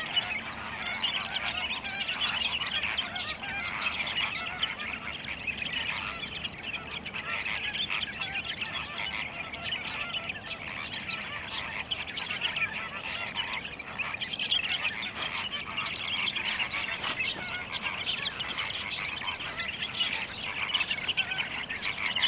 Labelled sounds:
Greater Flamingo (Phoenicopterus roseus)
- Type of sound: call